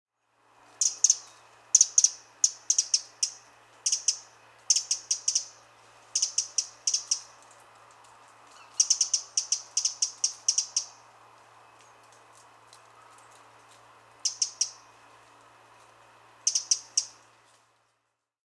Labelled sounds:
Eurasian Wren (Troglodytes troglodytes)
- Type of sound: call
- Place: L'âne qui vole (near Cordes-sur-Ciel), Tarn, Occitanie, France
- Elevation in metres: 180
- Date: 2022-12-12 10:00
- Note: High-pass filtered. ls5 + stereo clippy em272